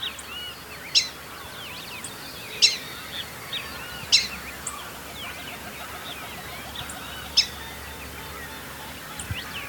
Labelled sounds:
Black-bellied Whistling Duck (Dendrocygna autumnalis)
- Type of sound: call
- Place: Blumental, Teniente Primero Manuel Irala Fernández, Presidente Hayes, Paraguay
- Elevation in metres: 110
- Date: 2014-09-17 07:00
- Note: Two birds perched atop a tree